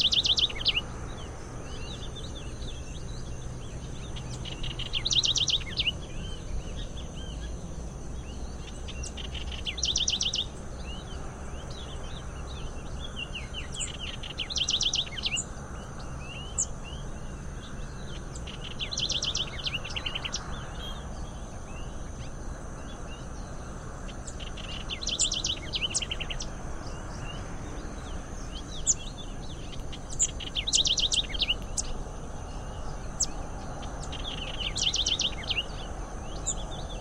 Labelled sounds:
House Wren (Troglodytes aedon)
- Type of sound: song